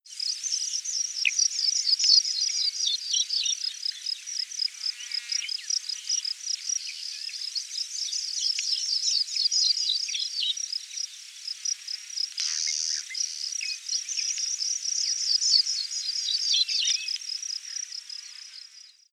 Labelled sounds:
Sprague's Pipit (Anthus spragueii)
- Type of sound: song
- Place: 4 km E of St. Marie, Valley County, Montana, United States
- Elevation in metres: 750
- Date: 2015-06-26
- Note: Field Number: MT2015 JRS 46; short grass prairie